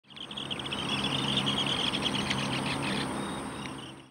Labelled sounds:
Lesser Sand Plover (Charadrius mongolus)
- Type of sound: call
- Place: Johor Bahru District (near Johor Bahru), Johor, Malaysia
- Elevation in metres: 20
- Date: 2018-11-14 16:08